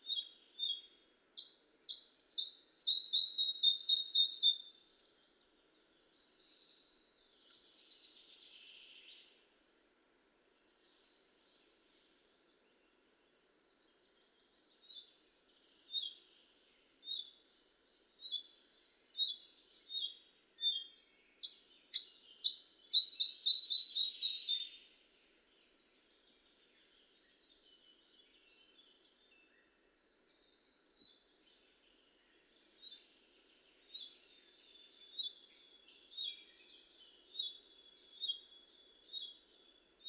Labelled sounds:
Red-breasted Flycatcher (Ficedula parva)
- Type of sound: song